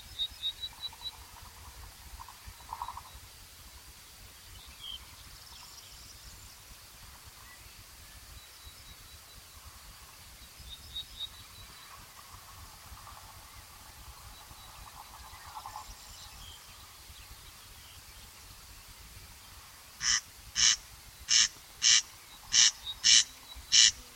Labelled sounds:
Corn Crake (Crex crex)
- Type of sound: song